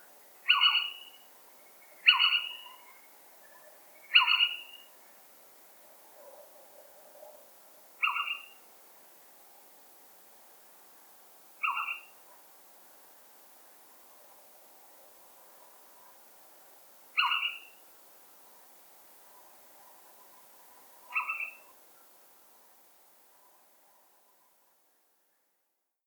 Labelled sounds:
Little Owl (Athene noctua)
- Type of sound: song